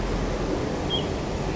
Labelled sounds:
Little Ringed Plover (Charadrius dubius)
- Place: Arrondissement de Molsheim (near Marlenheim), Bas-Rhin, Grand Est, France
- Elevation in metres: 200
- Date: 2022-03-16 04:00